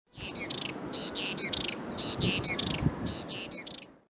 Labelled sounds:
Apolinar's Wren (Cistothorus apolinari)
- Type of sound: song
- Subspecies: apolinari
- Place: Bogotá, Bogotá, Colombia
- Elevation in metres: 2500
- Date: 2016-02-18 06:30